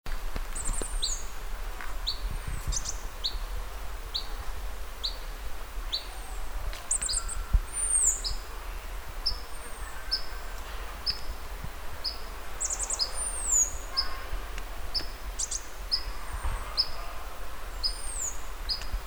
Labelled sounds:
Hammond's Flycatcher (Empidonax hammondii)
- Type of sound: call
- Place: Caycuse Campground, Cowichan Lake, Vancouver Island, BC, Canada
- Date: 2012-08-02 09:20